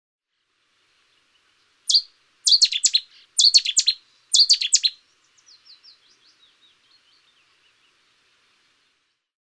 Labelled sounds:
Cetti's Warbler (Cettia cetti)
- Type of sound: song
- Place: Scherpenisse, Tholen, Zeeland, Netherlands
- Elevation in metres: 0
- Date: 2019-05-23 07:00